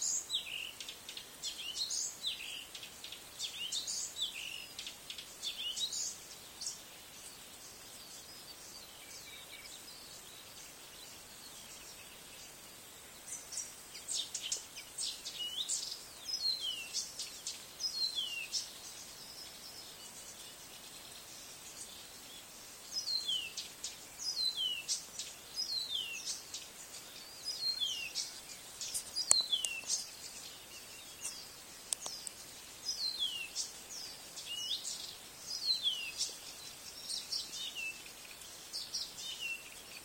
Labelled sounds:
Blyth's Reed Warbler (Acrocephalus dumetorum)
- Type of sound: song